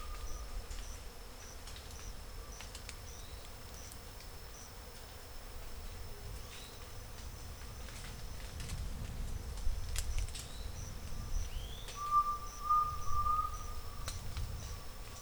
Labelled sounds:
Undulated Tinamou (Crypturellus undulatus)
- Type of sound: song